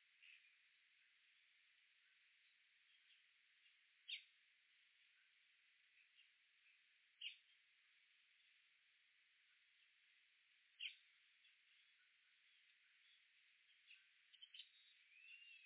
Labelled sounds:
Flame-rumped Tanager (Ramphocelus flammigerus)